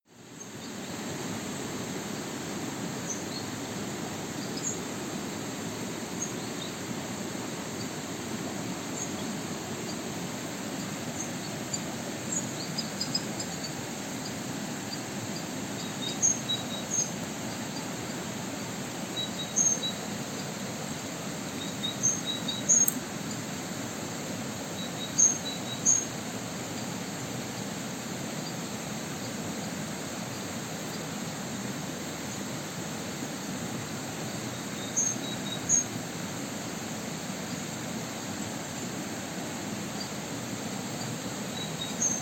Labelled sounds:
Lesser Spotted Woodpecker (Dryobates minor)
- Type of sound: alarm call
- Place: Cuenca Alta del Manzanares (near Soto del Real), Madrid, Comunidad de Madrid, Spain
- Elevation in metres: 1100
- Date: 2020-05-22 9:10